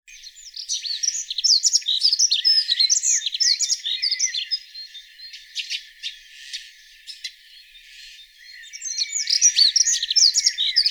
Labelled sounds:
Dunnock (Prunella modularis)
- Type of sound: song
- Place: Gedser, Danmarksgade, Denmark
- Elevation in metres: 8
- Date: 2017-05-21 06:26
- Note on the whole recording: Second clutch song. Low frequency cut away due to noise using Audition